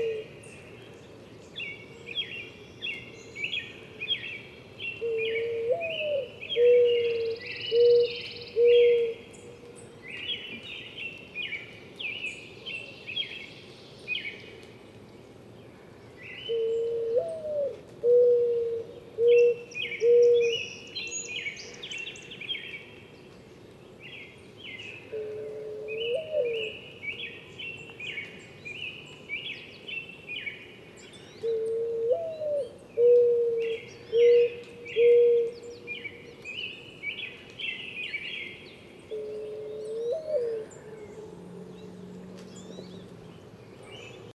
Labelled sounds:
Mourning Dove (Zenaida macroura)
- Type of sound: call